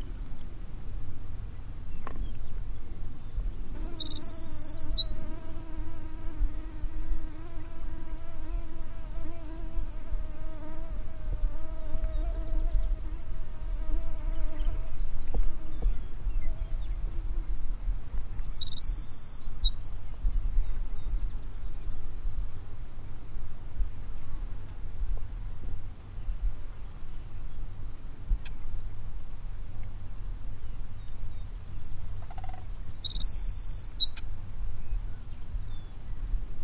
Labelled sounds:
Savannah Sparrow (Passerculus sandwichensis)
- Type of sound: song